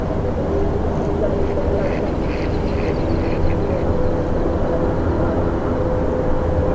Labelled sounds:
Mallard (Anas platyrhynchos)
- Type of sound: nocturnal flight call
- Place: Ferrol (cerca de Narón), A Coruña, Galicia, Spain
- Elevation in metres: 10
- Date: 2021-09-18 01:30
- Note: With wingbeats